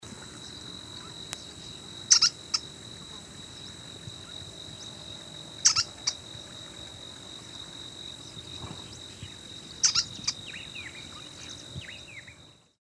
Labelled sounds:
Grey-and-white Tyrannulet (Pseudelaenia leucospodia)
- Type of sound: call
- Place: Guayas: 3 km E Punta Blanca, Ecuador
- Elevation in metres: 20
- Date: 1993-04-23 17:45